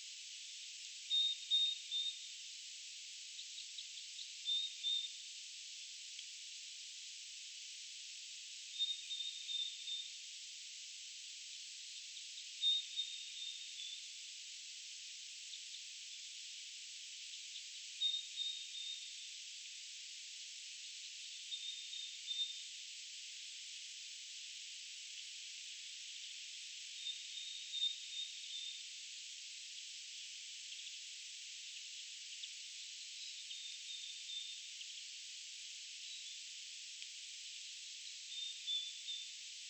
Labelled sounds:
Red Crossbill (Loxia curvirostra)
- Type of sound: song